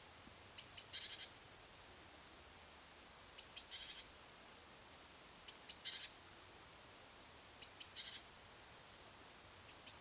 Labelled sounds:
Great Tit (Parus major)
- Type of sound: song